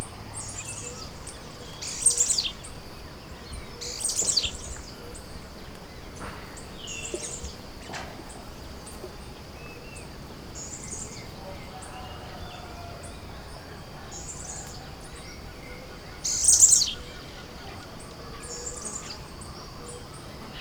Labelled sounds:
Dull-colored Grassquit (Asemospiza obscura)
- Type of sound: song
- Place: Quebrada Mishquiyacu, Moyobamba, San Martin, Peru
- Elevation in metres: 1100
- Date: 2022-11-13 06:30